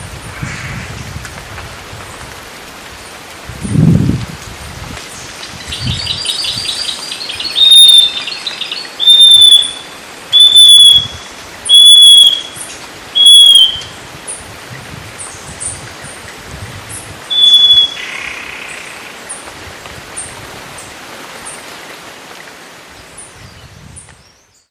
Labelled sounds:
Yellow-billed Cacique (Amblycercus holosericeus)